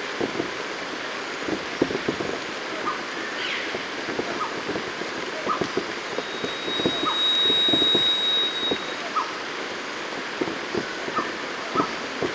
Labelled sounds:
Glossy-mantled Manucode (Manucodia ater)
- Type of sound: song